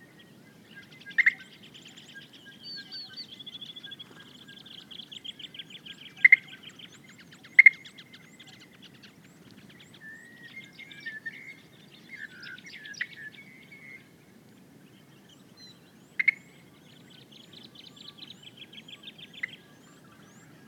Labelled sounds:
Singing Honeyeater (Gavicalis virescens)